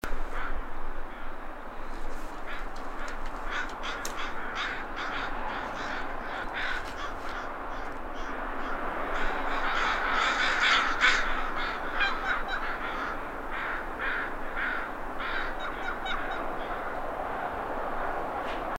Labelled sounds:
American Crow (Corvus brachyrhynchos)
- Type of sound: call
- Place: Dunn Ave, Victoria, Vancouver Island, BC, Canada
- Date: 2013-01-27 14:34
- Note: in flight Recorded on a Marantz PMD661 recorder using a Sennheiser ME66 microphone